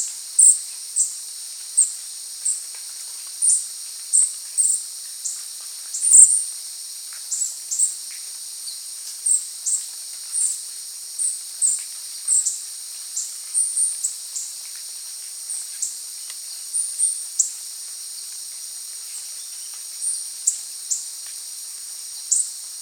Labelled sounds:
Orange-bellied Flowerpecker (Dicaeum trigonostigma)